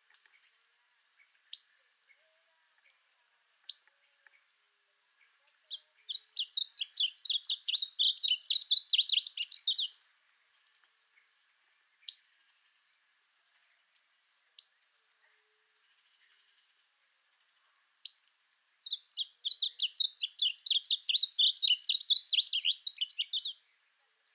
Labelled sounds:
Varied Bunting (Passerina versicolor)